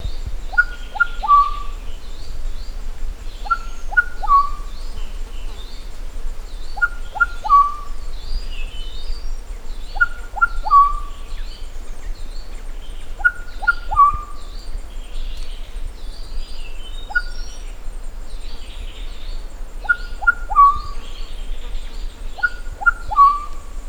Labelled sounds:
Rufous Vanga (Schetba rufa)
- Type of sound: call
- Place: Ampijoroa Station, Ankarafonsika NP, Mahajanga Prov., Madagascar
- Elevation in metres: 70
- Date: 2020-12-20 08:40